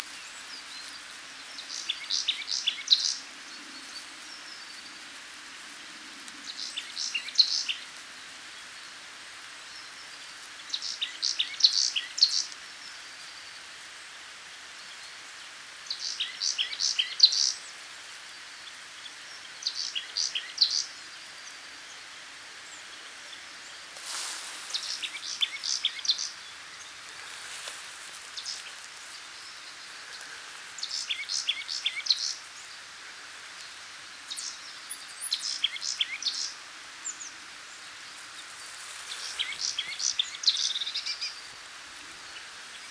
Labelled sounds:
Marsh Tit (Poecile palustris)
- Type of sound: song
- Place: Hesse (near Neu-Anspach), Darmstadt, Hessen, Germany
- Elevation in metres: 440
- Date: 2017-02-12 15:00
- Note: high pass filter, sunny day